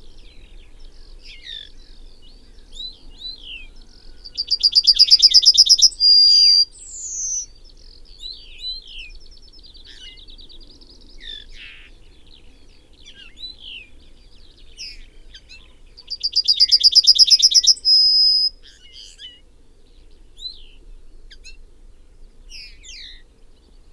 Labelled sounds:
Yellowhammer (Emberiza citrinella)
- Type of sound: song